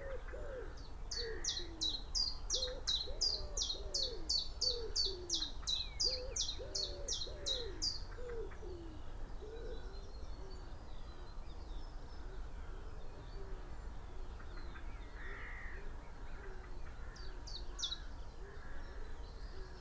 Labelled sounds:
Carrion Crow (Corvus corone)